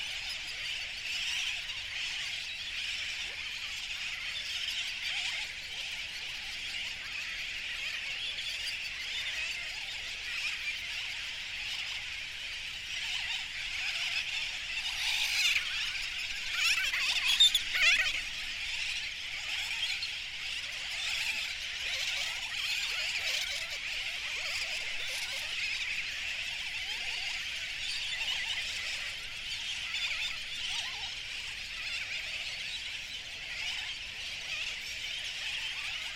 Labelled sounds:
Sooty Tern (Onychoprion fuscatus)
- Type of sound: call